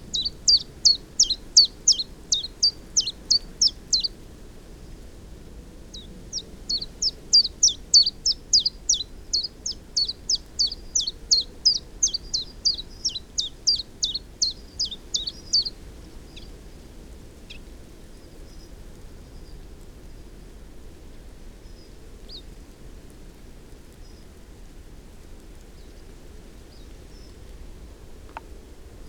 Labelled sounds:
Common Chiffchaff (Phylloscopus collybita)